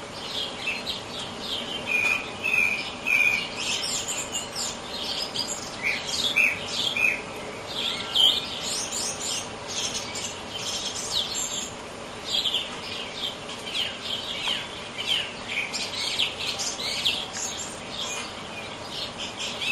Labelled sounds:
Song Thrush (Turdus philomelos)
- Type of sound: song